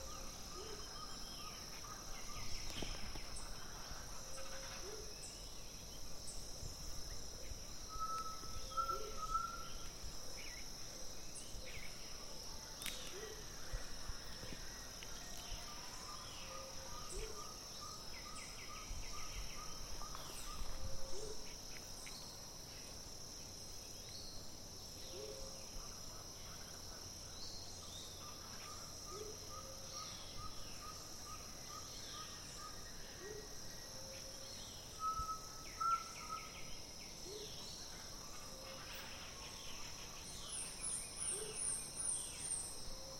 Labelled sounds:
Undulated Tinamou (Crypturellus undulatus)
- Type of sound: song